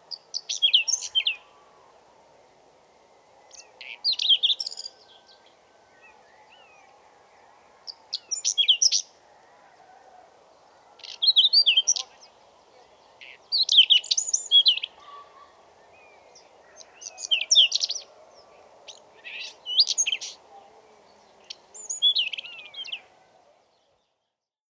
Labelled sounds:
Whinchat (Saxicola rubetra)
- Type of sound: song